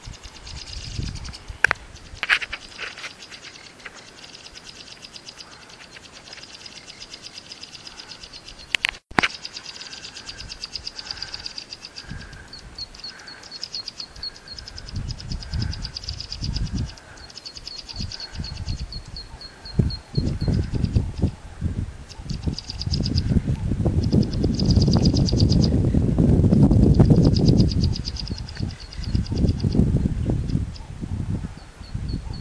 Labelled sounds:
Karoo Prinia (Prinia maculosa)